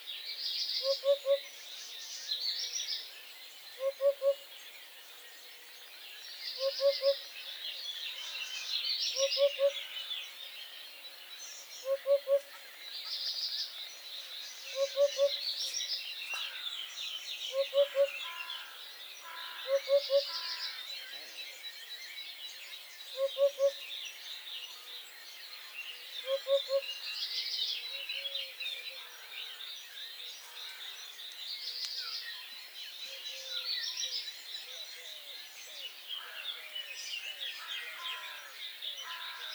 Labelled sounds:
Eurasian Hoopoe (Upupa epops)